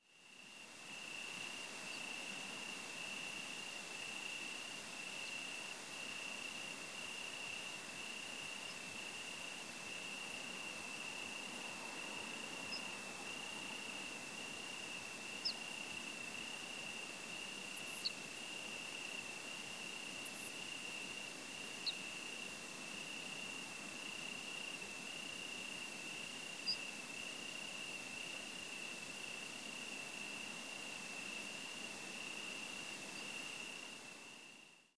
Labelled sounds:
Ortolan Bunting (Emberiza hortulana)
- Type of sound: flight call
- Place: Cordes-sur-Ciel, Tarn, Occitanie, France
- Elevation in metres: 280
- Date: 2019-08-30 04:20
- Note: Nice series! NFC - Nocturnal Flight Call